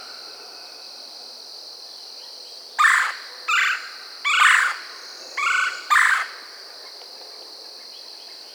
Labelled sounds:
Red-bellied Woodpecker (Melanerpes carolinus)
- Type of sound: call
- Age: adult
- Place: Goethe State Park, Levy County, Florida, United States
- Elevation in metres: 20
- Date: 2022-03-16 07:11
- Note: 2 birds, 8m up in deciduous tree in swampy area foraging and occasionally calling. I assume they were a male and a female